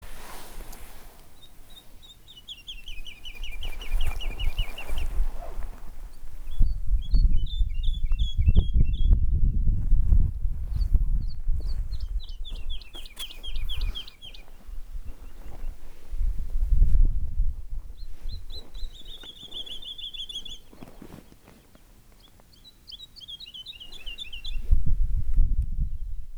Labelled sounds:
Woodlark (Lullula arborea)
- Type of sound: song
- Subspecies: pallida
- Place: Büzeyir, Lerik, Ardabil Province, Azerbaijan
- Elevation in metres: 1500
- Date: 2019-04-13 07:30